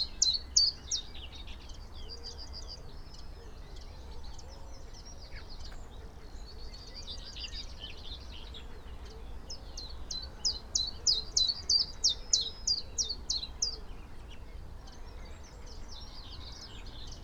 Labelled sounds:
Common Chiffchaff (Phylloscopus collybita)